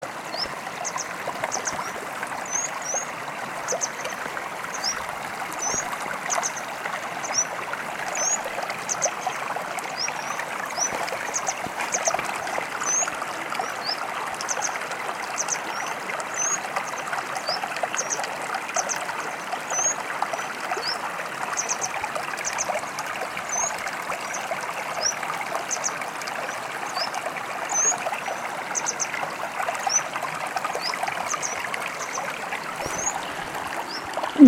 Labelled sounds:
Grey Wagtail (Motacilla cinerea)
- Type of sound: alarm call
- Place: Momskiy Natsional'nyy Ulus, Sakha Republic, Russian Federation
- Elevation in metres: 1200
- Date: 2021-07-02 08:00